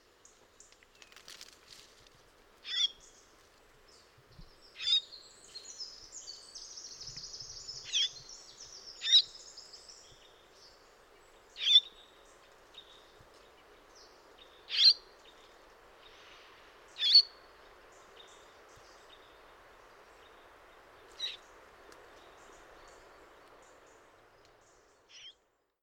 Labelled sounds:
Willow Warbler (Phylloscopus trochilus)